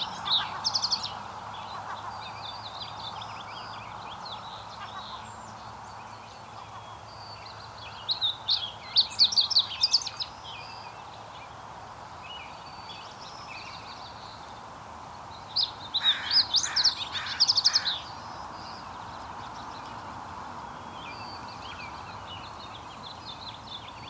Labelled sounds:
Sooty Fox Sparrow (Passerella unalaschcensis)